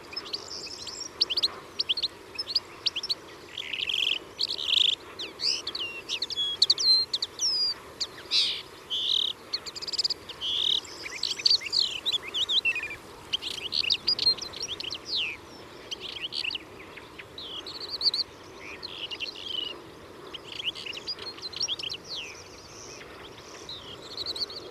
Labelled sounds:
Calandra Lark (Melanocorypha calandra)
- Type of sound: song